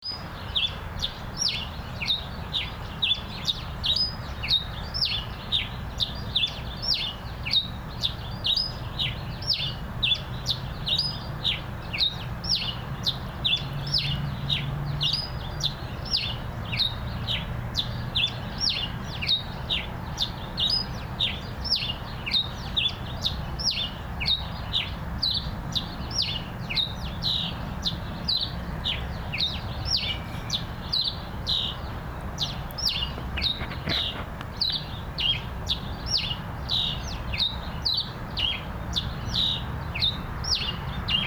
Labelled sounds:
Cape Sparrow (Passer melanurus)
- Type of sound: call
- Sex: male
- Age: adult
- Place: Fleurdal, Bloemfontein, Free State, South Africa
- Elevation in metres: 1400
- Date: 2022-07-13 06:30
- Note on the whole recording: calling when still dark - sunrise about 07:08